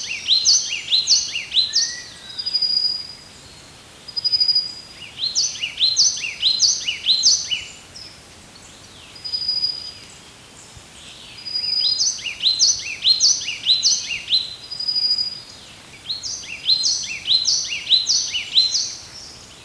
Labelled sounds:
Yellow Tit (Machlolophus holsti)
- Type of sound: song